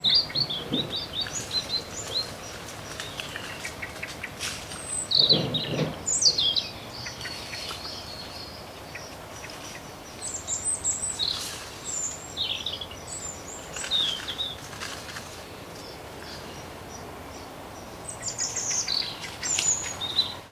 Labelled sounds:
European Robin (Erithacus rubecula)
- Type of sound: call, song
- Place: Santo Estêvão, Tavira, Faro, Portugal
- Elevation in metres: 10
- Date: 2019-12-06 17:40